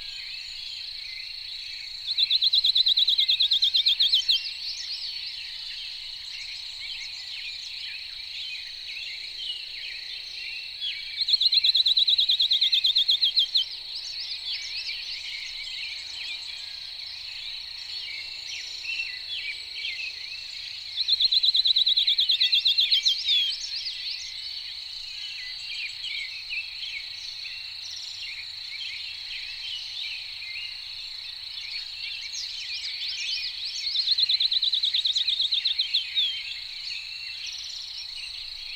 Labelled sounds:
Field Sparrow (Spizella pusilla)
- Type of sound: song
- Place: Upper Moreland Township (near Bryn Athyn), Montgomery County, Pennsylvania, United States
- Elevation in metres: 80
- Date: 2012-06-19 05:09